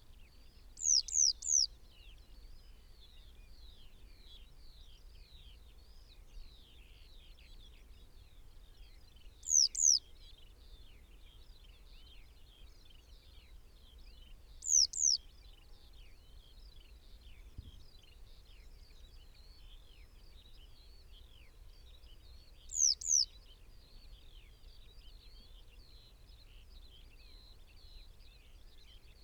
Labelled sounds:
Western Yellow Wagtail (Motacilla flava)